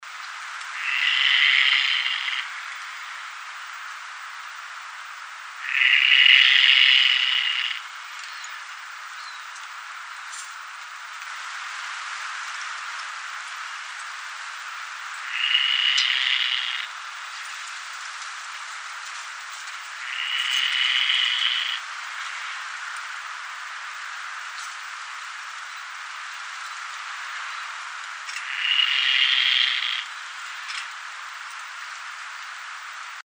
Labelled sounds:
Verreaux's Coua (Coua verreauxi)
- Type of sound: call?
- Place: La Table National Park, Madagascar
- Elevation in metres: 140
- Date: 2012-11-08